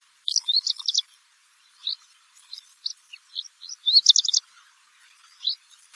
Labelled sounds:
Horsfield's Bush Lark (Mirafra javanica)
- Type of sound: song
- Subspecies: timorensis
- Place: near Los Palos, East Timor
- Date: 2005-05-13